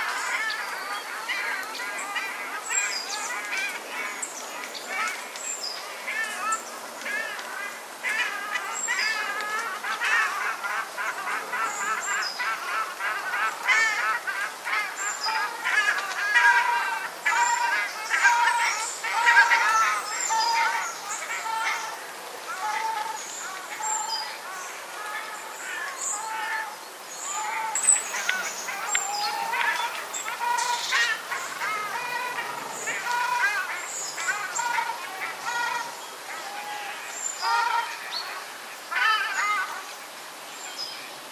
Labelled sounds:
Ruddy Shelduck (Tadorna ferruginea)
- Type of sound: call